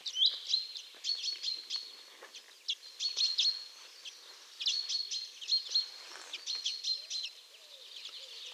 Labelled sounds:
Lesser Redpoll (Acanthis cabaret)
- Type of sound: flight call
- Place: Saint-Léger-en-Yvelines, Yvelines, Île-de-France, France
- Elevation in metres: 130
- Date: 2021-03-07 08:00